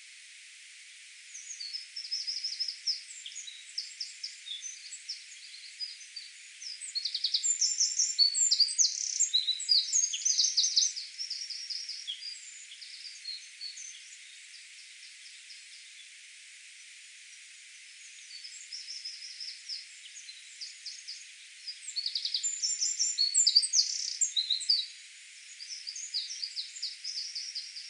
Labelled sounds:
Eurasian Wren (Troglodytes troglodytes)
- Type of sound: song